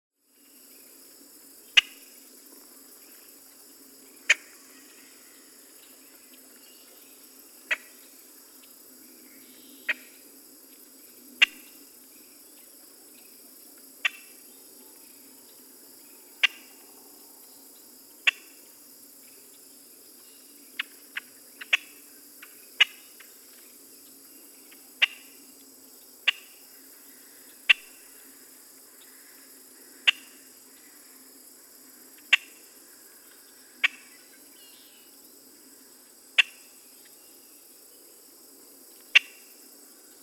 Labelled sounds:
Boat-tailed Grackle (Quiscalus major)
- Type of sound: call, flight call
- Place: Orlando Wetlands, Christmas, Orange County, Florida, United States
- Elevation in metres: 0
- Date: 2013-10-14 08:44